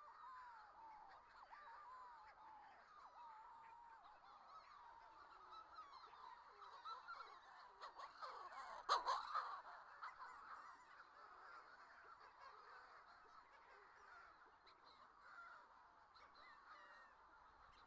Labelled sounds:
Manx Shearwater (Puffinus puffinus)